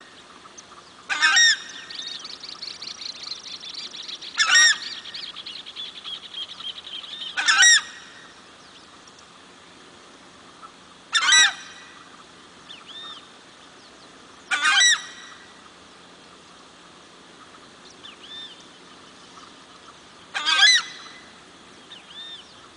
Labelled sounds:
Southern Screamer (Chauna torquata)
- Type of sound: call, duet
- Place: Arroio Padre Doutor, Capão do Leão, Rio Grande do Sul, Brazil
- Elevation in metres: 5
- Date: 2009-05-09